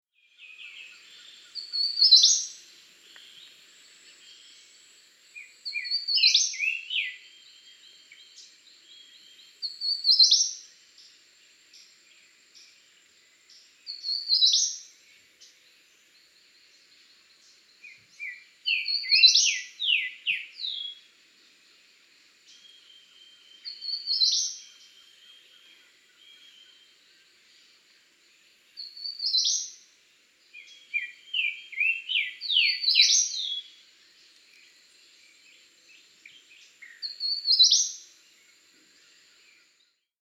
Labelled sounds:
Isthmian Wren (Cantorchilus elutus)
- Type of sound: song
- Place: Esquinas lodge, Piedras Blancas NP, Puntarenas, Costa Rica
- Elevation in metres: 100
- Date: 2010-03-20 11:30
- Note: (Background: Slate-headed Tody-flycatcher, Streaked Saltator)